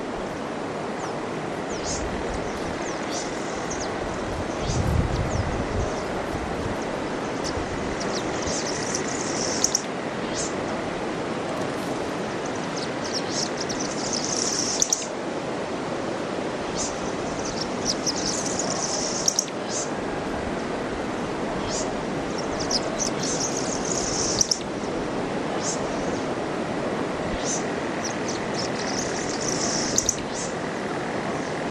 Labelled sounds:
Blue-and-white Swallow (Pygochelidon cyanoleuca)
- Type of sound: song